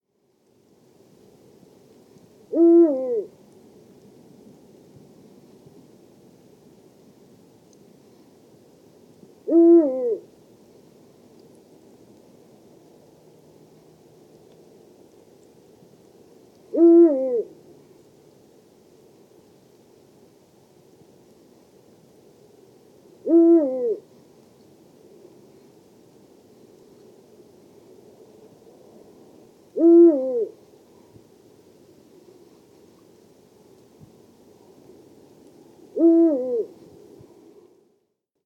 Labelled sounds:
Eurasian Eagle-Owl (Bubo bubo)
- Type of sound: song
- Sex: male
- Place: Umeå stad, Västerbottens län, Sweden
- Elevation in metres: 10
- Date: 2020-03-14 19:30